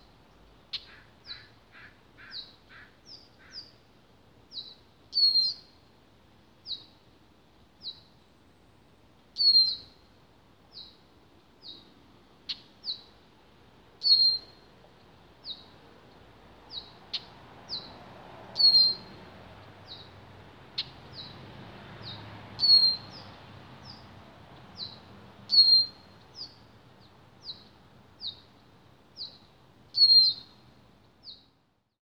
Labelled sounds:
Brewer's Blackbird (Euphagus cyanocephalus)
- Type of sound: call